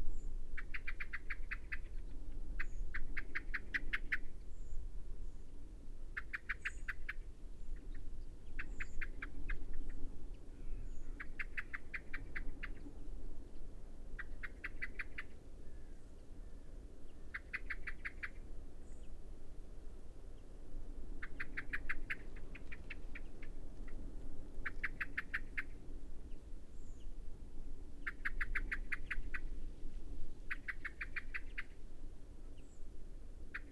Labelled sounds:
Common Blackbird (Turdus merula)
- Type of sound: call